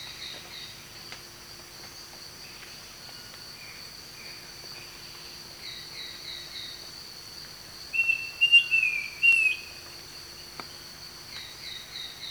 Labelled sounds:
Chestnut-backed Antbird (Poliocrania exsul)
- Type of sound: song